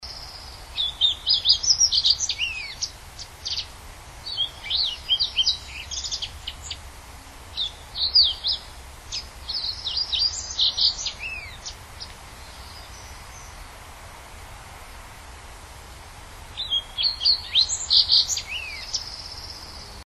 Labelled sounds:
Sooty Fox Sparrow (Passerella unalaschcensis)
- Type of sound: song
- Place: Christmas Hill, Victoria, Vancouver Island, BC, Canada
- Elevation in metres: 60
- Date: 2011-04-19 07:30